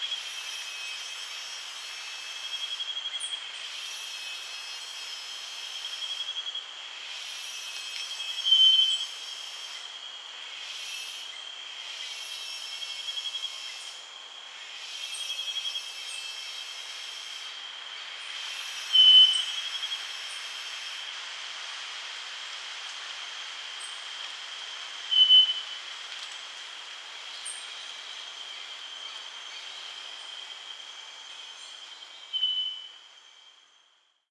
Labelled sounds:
Southern Nightingale-Wren (Microcerculus marginatus)
- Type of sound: song